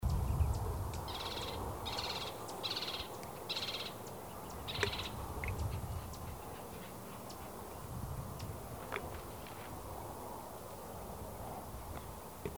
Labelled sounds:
Grey-breasted Woodpecker (Melanerpes hypopolius)
- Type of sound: song
- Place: Oaxaca, El Yagul Ruins, Mexico
- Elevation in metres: 1675
- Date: 2007-03-02 10:10
- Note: Natural 'song' from deciduous scrub dominated by cactus